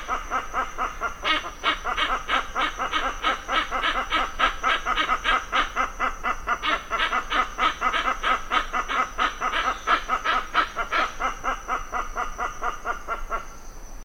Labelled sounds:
Silvery-cheeked Hornbill (Bycanistes brevis)
- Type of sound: call